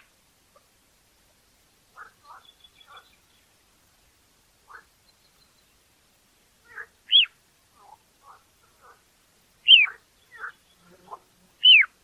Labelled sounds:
Little Ringed Plover (Charadrius dubius)